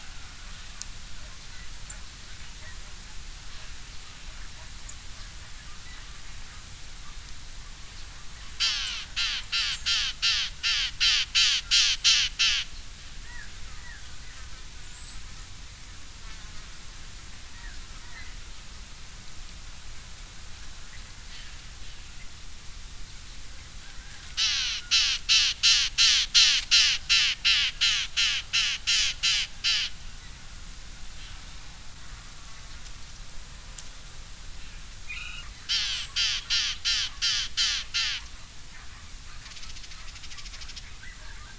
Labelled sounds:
Purplish-backed Jay (Cyanocorax beecheii)
- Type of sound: call